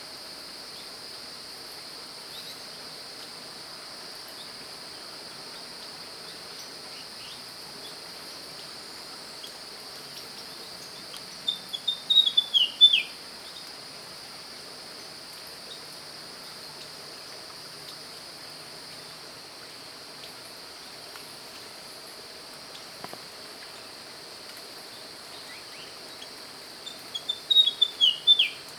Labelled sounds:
Rufous-tailed Fantail (Rhipidura phoenicura)
- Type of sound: song